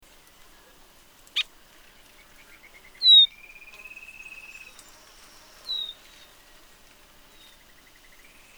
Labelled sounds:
Blue-naped Chlorophonia (Chlorophonia cyanea)
- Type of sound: call
- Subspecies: longipennis
- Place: RNA Arrierito Antioqueño, Anorí, Antioquia, Colombia
- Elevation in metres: 1500
- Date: 2011-06-18 10:10